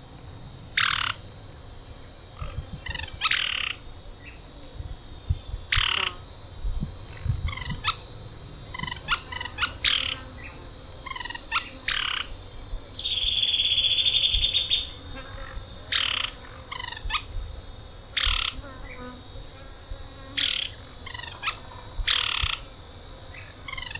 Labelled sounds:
Rufous-capped Spinetail (Synallaxis ruficapilla)